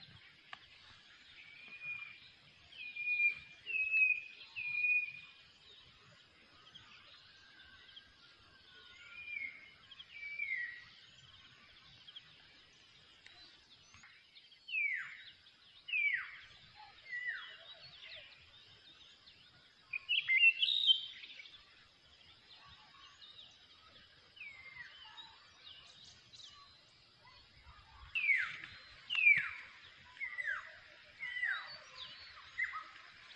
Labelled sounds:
Rüppell's Robin-Chat (Cossypha semirufa)